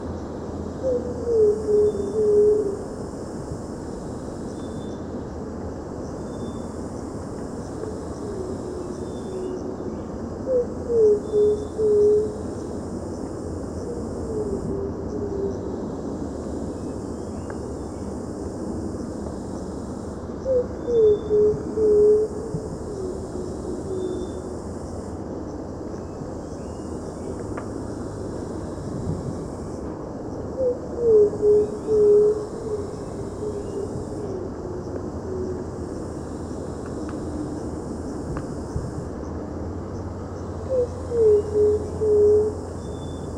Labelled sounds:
Caribbean Dove (Leptotila jamaicensis)
- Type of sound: song
- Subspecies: gaumeri
- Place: Chemuyil predio el venado Tulum, Quintana Roo, Mexico
- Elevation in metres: 10
- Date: 2018-06-28 09:00
- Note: wildtronics mono amplyfied Tascam DR05 I